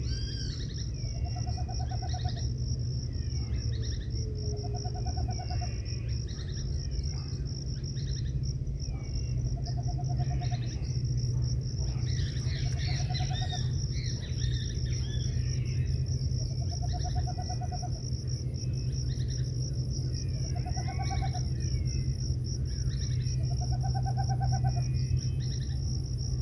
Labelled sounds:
Tropical Screech Owl (Megascops choliba)
- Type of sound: song
- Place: Near Eclusa, Capão do Leão, Rio Grande do Sul, Brazil
- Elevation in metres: 10
- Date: 2019-10-01 18:30
- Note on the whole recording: In restinga forest. Changes pace at 1:10